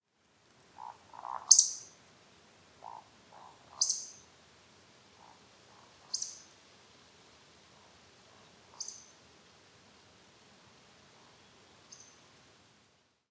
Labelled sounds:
Eurasian Woodcock (Scolopax rusticola)
- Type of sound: song
- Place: Överrödå, Umeå, Västerbottens län, Sweden
- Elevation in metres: 280
- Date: 2022-07-03 23:00